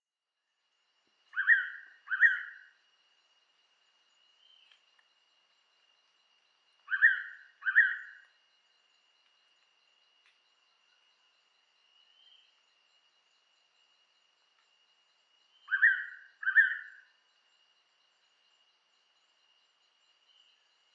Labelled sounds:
Blue-winged Pitta (Pitta moluccensis)
- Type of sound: song
- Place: Tham Nong Pa Fa, Thakhek, Khammouane, Laos
- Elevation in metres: 200
- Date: 2021-07-10 08:30
- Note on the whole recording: Same as XC662503